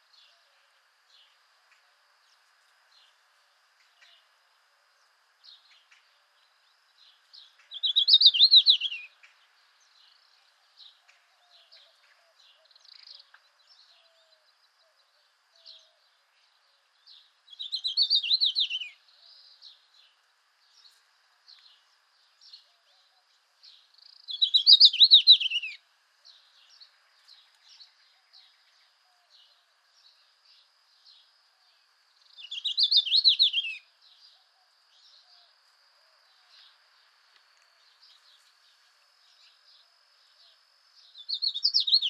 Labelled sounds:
Mangrove Warbler (Setophaga petechia)
- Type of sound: song